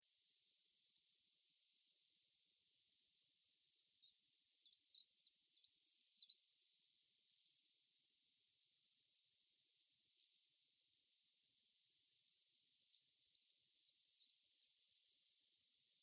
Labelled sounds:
Goldcrest (Regulus regulus)
- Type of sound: call
- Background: (Achtergrond: Tjiftjaf)
- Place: Voorhaven Zeebrugge, West-Vlaanderen, Belgium
- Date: 2007-10-07 11:05